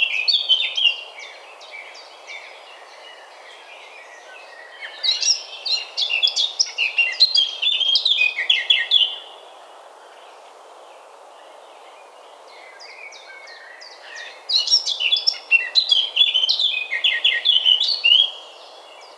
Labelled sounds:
Eurasian Blackcap (Sylvia atricapilla)
- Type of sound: song